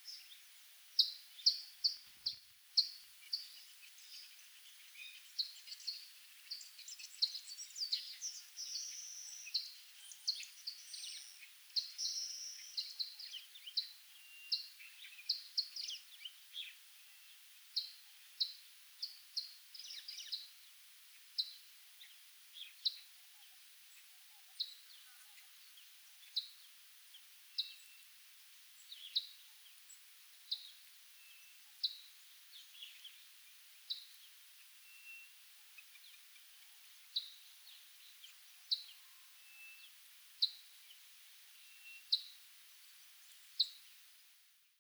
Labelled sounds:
Red-shouldered Cuckooshrike (Campephaga phoenicea)
- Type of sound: call